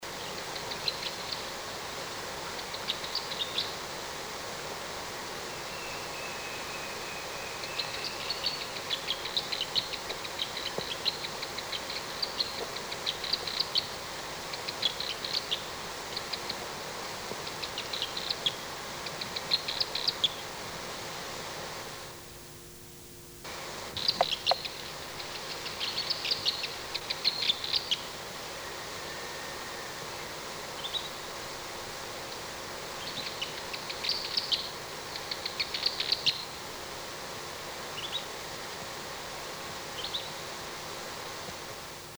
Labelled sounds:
Tawny-crowned Pygmy Tyrant (Euscarthmus meloryphus)
- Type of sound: song
- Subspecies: fulviceps
- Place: Piura: Naupés, Peru
- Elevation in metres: 250
- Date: 1983-08-29